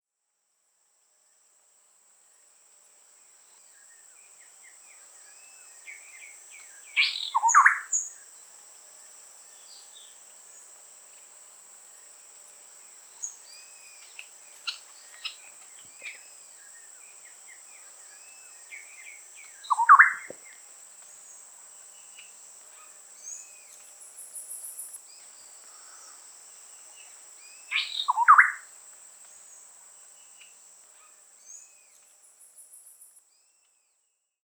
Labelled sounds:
Black-bellied Wren (Pheugopedius fasciatoventris)
- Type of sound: song
- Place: Pipeline-road, Gamboa, Panama
- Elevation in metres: 50
- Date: 2023-12-18 07:41